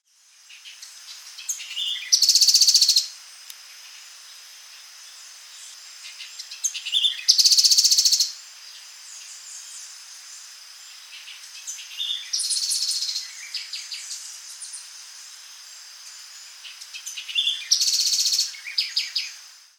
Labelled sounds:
House Wren (Troglodytes aedon)
- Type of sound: song
- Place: Talari Mountain Lodge, Costa Rica
- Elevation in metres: 850
- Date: 2019-07-25 14:30
- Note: Outside my room